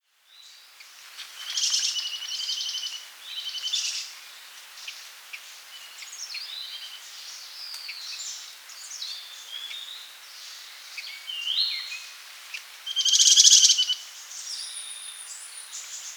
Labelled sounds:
Yunnan Fulvetta (Alcippe fratercula)
- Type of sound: call, song
- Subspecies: fratercula
- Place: Chiang Rai HRDI, Huai Chomphu, Mueang Chiang Rai District, Chiang Rai, Thailand
- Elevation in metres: 1535
- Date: 2023-12-24 09:18